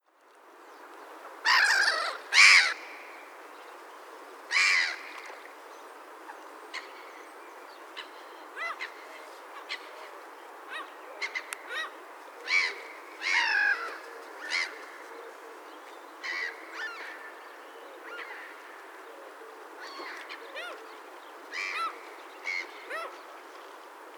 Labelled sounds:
Black-headed Gull (Chroicocephalus ridibundus)
- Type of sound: call
- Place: Tychy, Tychy, śląskie, Poland
- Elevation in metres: 260
- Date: 2019-03-14 17:00
- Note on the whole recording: City park with ponds, high pass filter 300 Hz, ZOOM H1n